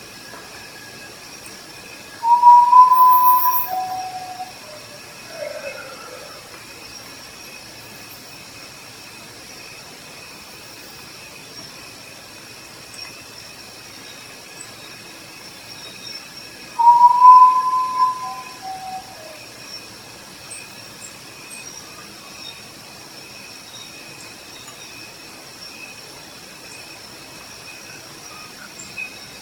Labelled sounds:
Common Potoo (Nyctibius griseus)
- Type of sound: song
- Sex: male
- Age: adult
- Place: Laurentino, Santa Catarina, Brazil
- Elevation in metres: 460
- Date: 2019-12-15 03:30